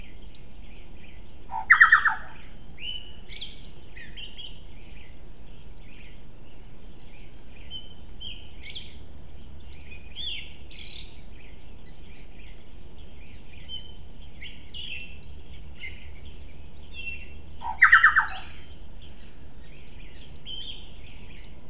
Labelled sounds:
Chucao Tapaculo (Scelorchilus rubecula)
- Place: Estancilla, Valdivia, Chile
- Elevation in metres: 10
- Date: 2024-01-22 06:00